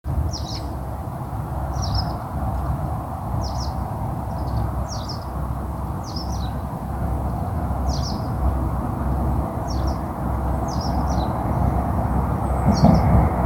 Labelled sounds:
White Wagtail (Motacilla alba)
- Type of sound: call
- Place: Osijek, Osijek Oblast, Osijek-Baranja County, Croatia
- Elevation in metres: 80
- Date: 2021-10-19 16:00